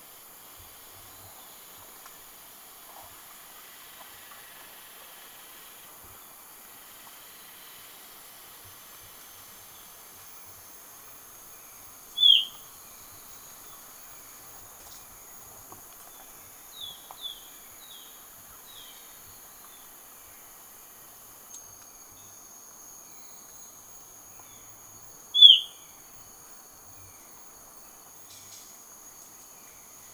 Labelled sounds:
Ochre-breasted Antpitta (Grallaricula flavirostris)
- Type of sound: Song